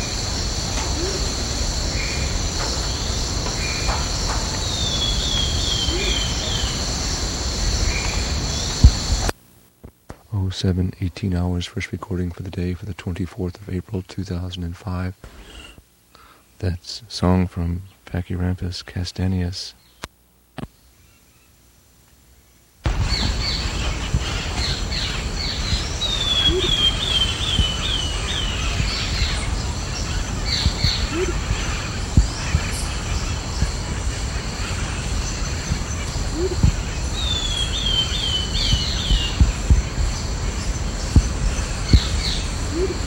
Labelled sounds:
Chestnut-crowned Becard (Pachyramphus castaneus)